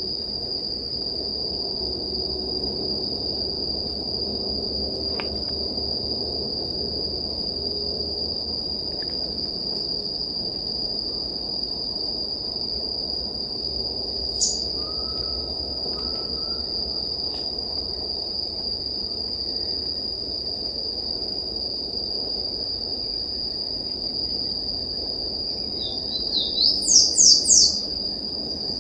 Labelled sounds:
Golden-crowned Warbler (Basileuterus culicivorus)